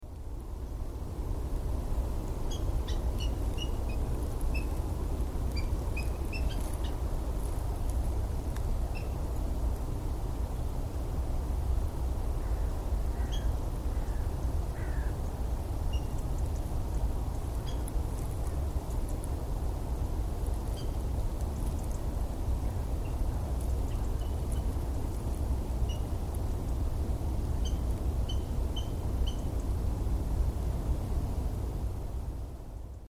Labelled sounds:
Water Rail (Rallus aquaticus)
- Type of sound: call
- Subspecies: aquaticus
- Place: Marais de la Versoix, Divonne, Ain, France
- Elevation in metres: 480
- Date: 2012-12-03 10:00